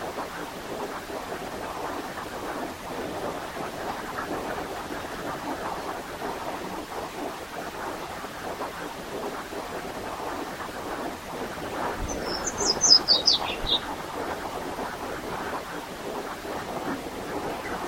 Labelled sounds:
Semicollared Flycatcher (Ficedula semitorquata)